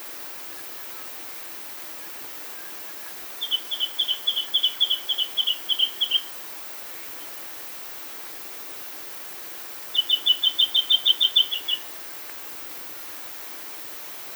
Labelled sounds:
Jacky Winter (Microeca fascinans)
- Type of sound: song
- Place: Hattah - Kulkyne National Park (near Hattah), Mildura Rural City, Victoria, Australia
- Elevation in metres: 50
- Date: 2022-11-18 08:00
- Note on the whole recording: Bird singing in display flight to about 20-30 m above the ground for about half of the phrases. First time I have seen this display. I lost sight of the bird for the remainder of the recording so am not sure of the song was given from the air or ground